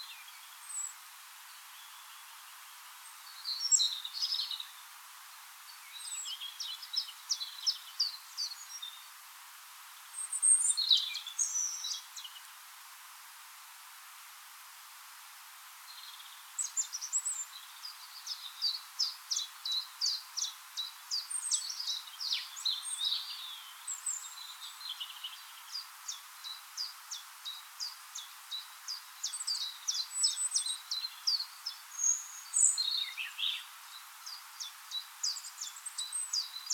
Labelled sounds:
European Robin (Erithacus rubecula)
- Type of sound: song